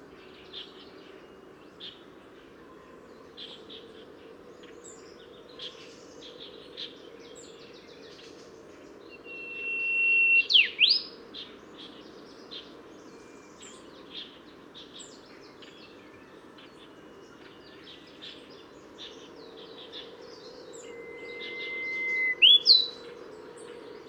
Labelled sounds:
Brown-flanked Bush Warbler (Horornis fortipes)
- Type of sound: song